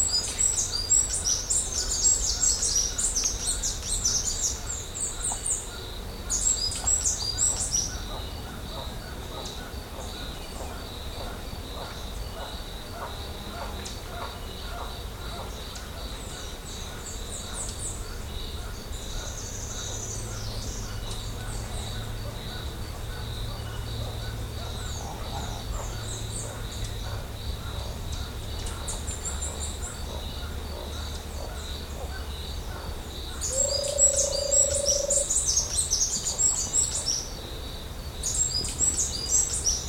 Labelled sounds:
Andean Emerald (Uranomitra franciae)